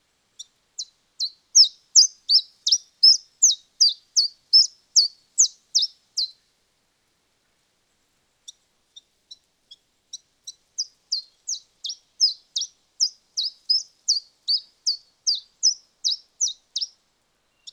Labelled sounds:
Mountain Chiffchaff (Phylloscopus sindianus)